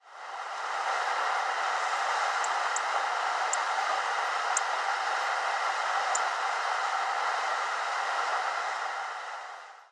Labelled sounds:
Hawfinch (Coccothraustes coccothraustes)
- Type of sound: nocturnal flight call
- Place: Landsort, Nynäshamn Municipality, Stockholms län, Sweden
- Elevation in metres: 10
- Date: 2021-09-27 05:00